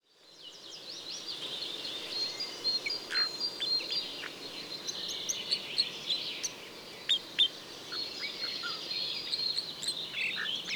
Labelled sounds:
Parrot Crossbill (Loxia pytyopsittacus)
- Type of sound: song
- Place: Südheide, Germany
- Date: 2018-04-27 09:55